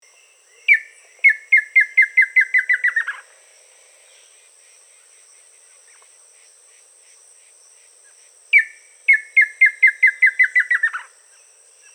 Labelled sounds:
White-lined Antbird (Myrmoborus lophotes)
- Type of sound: song
- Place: Oceania, Madre de Dios, Peru
- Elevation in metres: 250
- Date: 2009-10-30 10:00